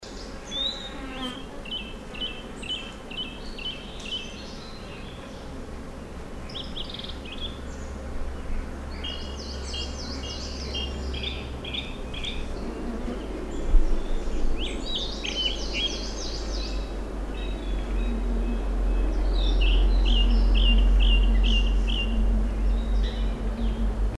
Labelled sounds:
Zappey's Flycatcher (Cyanoptila cumatilis)
- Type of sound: song
- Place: 小龙门国家森林公园 (near Beijing), Beijing Shi, China
- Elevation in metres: 1300
- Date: 2022-06-26 08:35
- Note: zoom H5 + ntg5